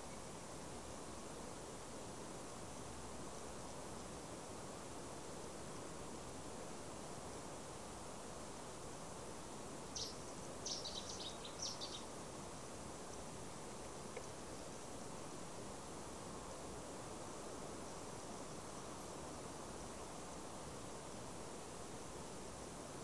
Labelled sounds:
Cetti's Warbler (Cettia cetti)
- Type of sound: song